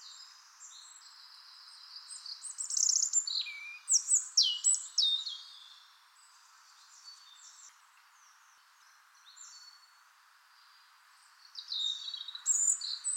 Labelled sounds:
European Robin (Erithacus rubecula)
- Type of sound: song